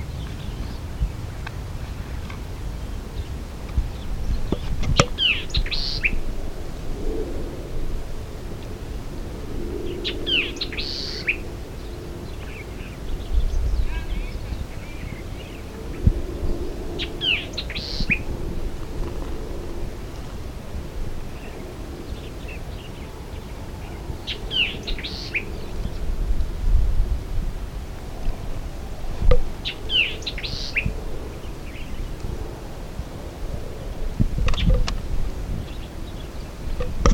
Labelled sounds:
White-eyed Vireo (Vireo griseus)
- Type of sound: song